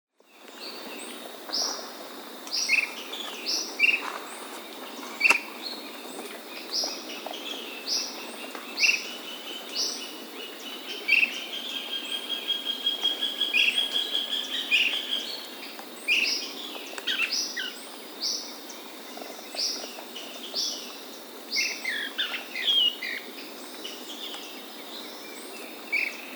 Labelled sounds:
Short-crested Flycatcher (Myiarchus ferox)
- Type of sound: song
- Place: Morro de Calzada, San Martin, Peru
- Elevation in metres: 900
- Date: 2017-07-17 06:00
- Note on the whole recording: Naturally duetting (more likely) or countersinging birds in the open white-sand woodland to the E of the water tank, perched about 2-4m up. Before sunup, and dark